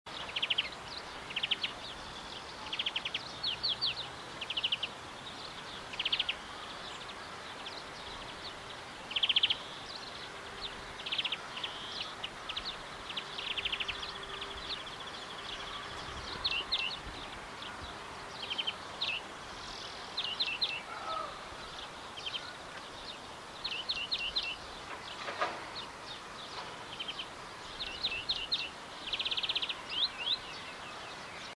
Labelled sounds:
European Greenfinch (Chloris chloris)
- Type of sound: song
- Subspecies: aurantiiventris
- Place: parque porzuna, mairena del aljarafe, sevilla, andalucía, Spain
- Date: 2015-05-05